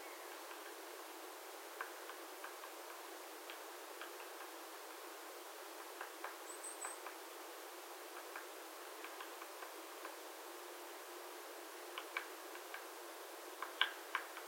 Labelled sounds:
Great Spotted Woodpecker (Dendrocopos major)
- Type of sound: drumming